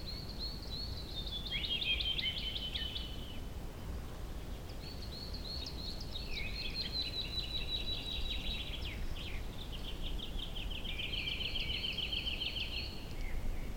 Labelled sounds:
Woodlark (Lullula arborea)
- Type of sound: song